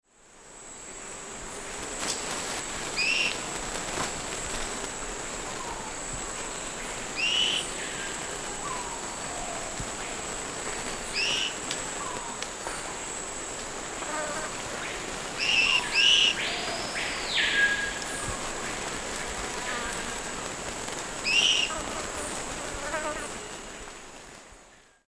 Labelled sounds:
Grey-crowned Flatbill (Tolmomyias poliocephalus)
- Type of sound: call, odd calls
- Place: Canopy Walkway, Iwokrama Reserve, Guyana
- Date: 2010-11-16